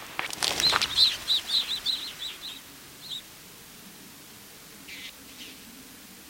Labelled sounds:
Grey-crowned Rosy Finch (Leucosticte tephrocotis)
- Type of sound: call
- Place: Babb, Glacier County, Montana, United States
- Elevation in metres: 1600
- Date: 2017-10-27 17:03